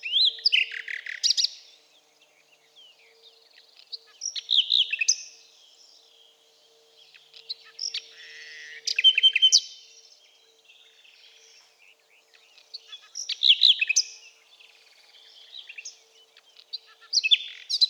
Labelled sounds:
Common Nightingale (Luscinia megarhynchos)
- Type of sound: song